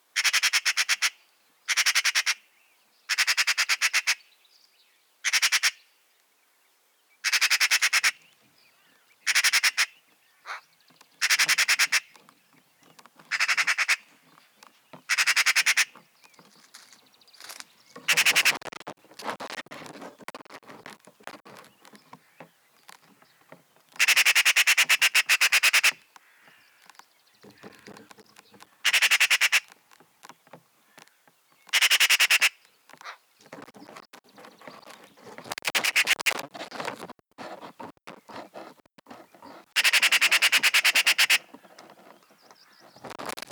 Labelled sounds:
Carrion Crow (Corvus corone)
- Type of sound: call